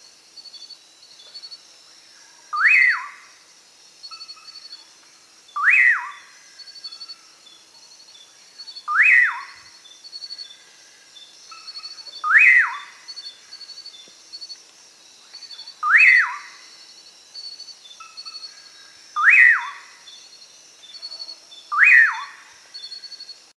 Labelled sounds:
Pauraque (Nyctidromus albicollis)
- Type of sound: song